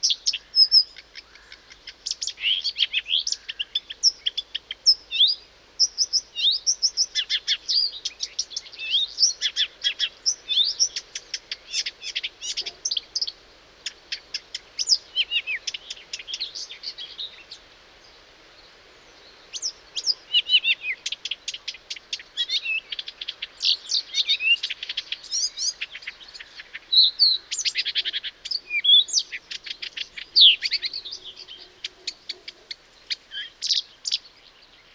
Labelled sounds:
Blyth's Reed Warbler (Acrocephalus dumetorum)
- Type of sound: song